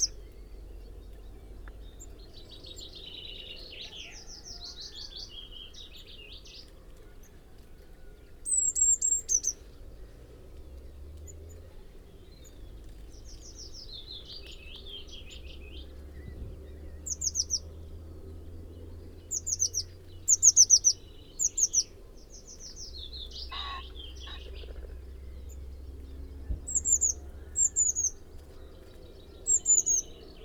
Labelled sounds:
Eurasian Blue Tit (Cyanistes caeruleus)